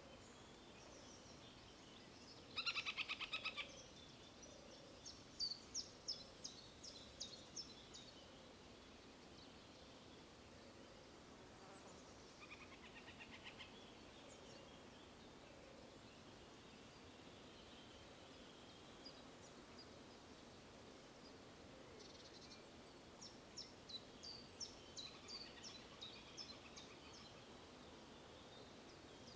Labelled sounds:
Hen Harrier (Circus cyaneus)